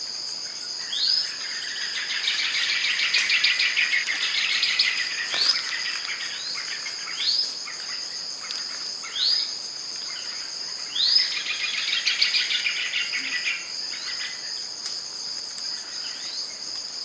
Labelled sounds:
White-fronted Nunbird (Monasa morphoeus)
- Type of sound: song
- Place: Linha C-1, Porto Velho-Humaità road, Rondônia, Brazil
- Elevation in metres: 90
- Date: 2023-08-06 16:28